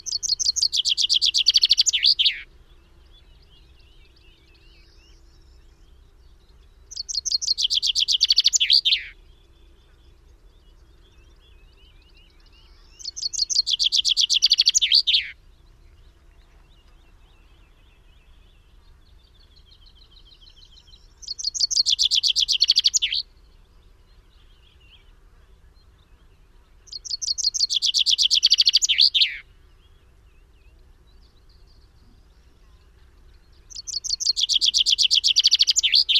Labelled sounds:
Common Chaffinch (Fringilla coelebs)
- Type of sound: song